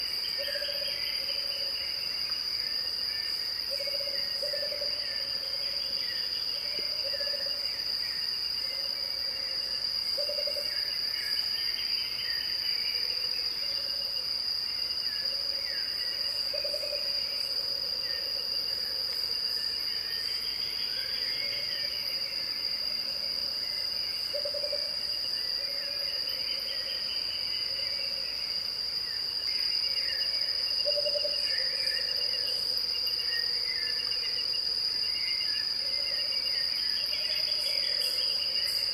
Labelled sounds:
Lesser Woodcreeper (Xiphorhynchus fuscus)
- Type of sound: song
- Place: PN Iguacu, Parana state, Brazil
- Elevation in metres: 200
- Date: 2023-11-21 5:18
- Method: in the hand
- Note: Mata atlântica bem fechada com árvores de aproximadamente 30 metros de altura com um subbosque bem íntegro próximo de um córrego. Imgino que possa ser o Arapaçu verde (Sittassomus griseicapillus)